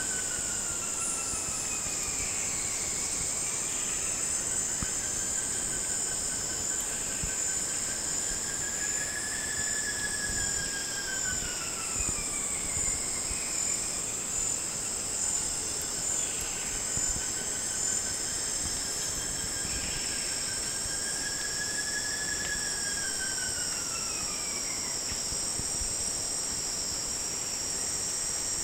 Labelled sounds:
Elegant Woodcreeper (Xiphorhynchus elegans)
- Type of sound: song